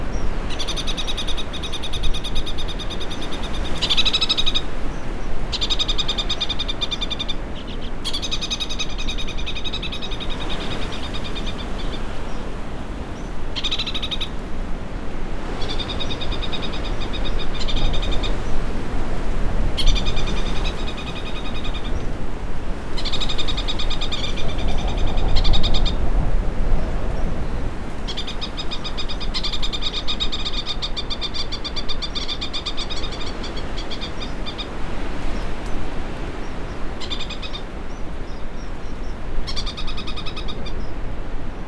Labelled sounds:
Chatham Parakeet (Cyanoramphus forbesi)
- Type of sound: call
- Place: Mangere Island, Chatham Islands, New Zealand
- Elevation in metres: 50
- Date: 2015-05-03 07:30
- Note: Two Forbe's Parakeets on a very windy day!